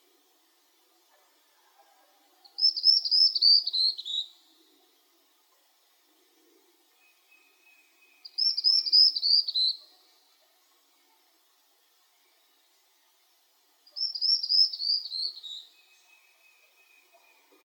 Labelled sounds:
Squamate Antbird (Myrmoderus squamosus)
- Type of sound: song